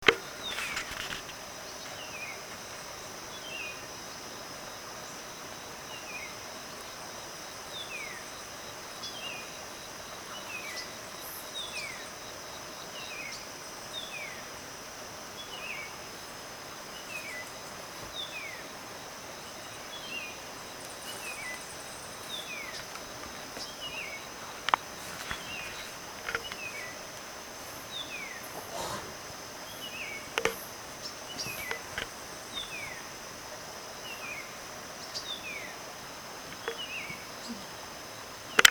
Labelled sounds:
Buff-throated Saltator (Saltator maximus)
- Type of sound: song
- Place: Santuario de Flora Plantas Medicinales Orito Ingi Ande, Colombia
- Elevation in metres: 1000
- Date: 2019-11-13 16:00
- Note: Forest